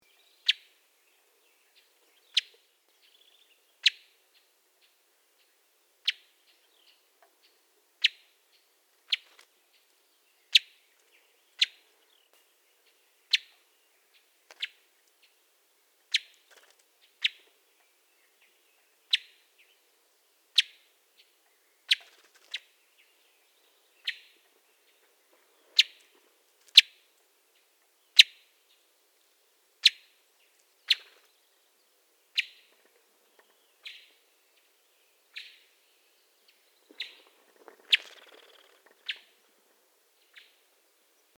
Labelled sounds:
Hepatic Tanager (Piranga hepatica)
- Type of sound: call
- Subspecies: hepatica
- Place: Barfoot Junction, Cochise Co., Arizona, United States
- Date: 2009-05-20 07:00